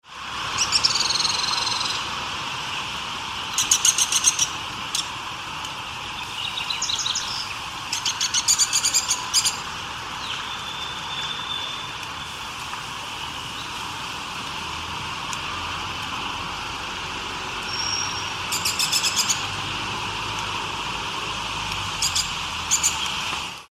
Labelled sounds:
Striped Woodpecker (Veniliornis lignarius)
- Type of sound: call, duet, song
- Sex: female, male
- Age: adult
- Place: PD1309-Luis Valenzuela / Esq. Arturo Gordon (near Macul), Santiago, Región Metropolitana, Chile
- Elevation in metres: 550
- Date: 2019-10-01 10:00
- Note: vocalizaciones durante el cortejo